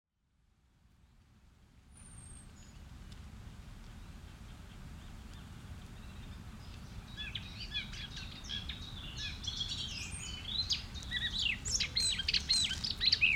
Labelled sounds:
Eurasian Blackcap (Sylvia atricapilla)
- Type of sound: song
- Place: Ellekrattet, Grenen, Skagen, Frederikshavn Municipality, North Denmark Region, Denmark
- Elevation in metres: 0
- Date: 2020-05-25 09:30